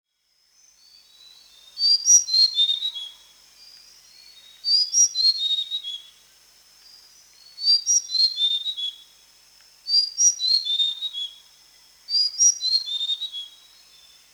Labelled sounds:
Grey-chested Jungle Flycatcher (Cyornis umbratilis)
- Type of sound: song
- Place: Danum Valley, Sabah, Borneo, Malaysia
- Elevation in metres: 240